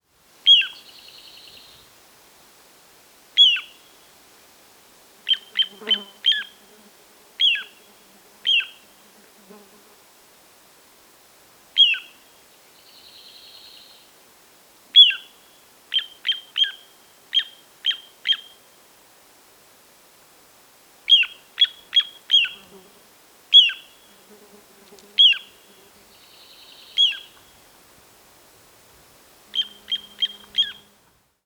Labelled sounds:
Little Ringed Plover (Charadrius dubius)
- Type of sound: alarm call
- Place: Syrjävaara, Vaala, Kainuu, Finland
- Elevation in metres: 130
- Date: 2020-07-11 08:30